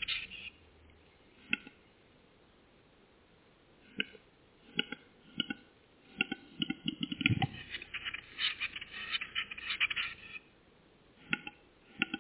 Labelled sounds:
Western Capercaillie (Tetrao urogallus)
- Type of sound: song